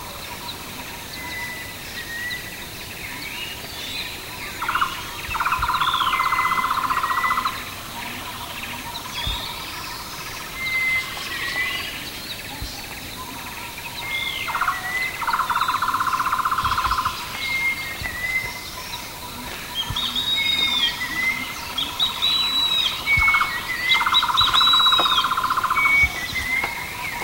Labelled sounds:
Javan Hawk-Eagle (Nisaetus bartelsi)
- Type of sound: call